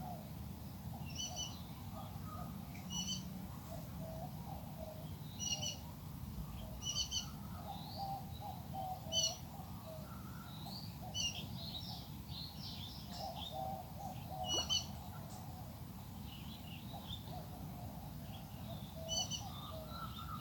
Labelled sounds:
Canary White-eye (Zosterops luteus)
- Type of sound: call